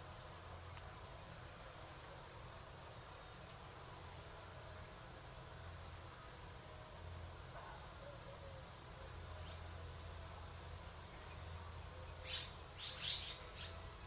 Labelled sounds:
Red-rumped Swallow (Cecropis daurica)